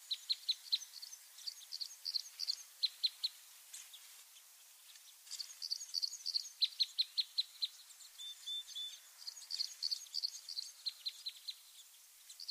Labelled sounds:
Red Crossbill (Loxia curvirostra)